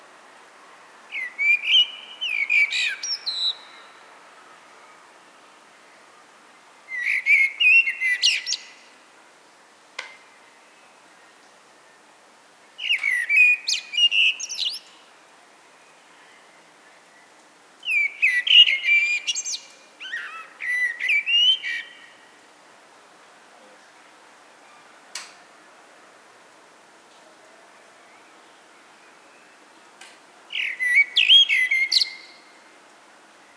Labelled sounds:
Common Blackbird (Turdus merula)
- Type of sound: song
- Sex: male
- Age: adult
- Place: Paris, Arrondissement de Paris, Île-de-France, France
- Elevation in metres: 50
- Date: 2020-04-28 19:30
- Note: Blackbird singing from a TV aerial overlooking several buildings, hence the reverberation. Distance: <10m Background noise: water dripping from the roof Equipment: Sennheiser K6/ME67 + Olympus LS-12 Edits: -6dB HPF at 1300Hz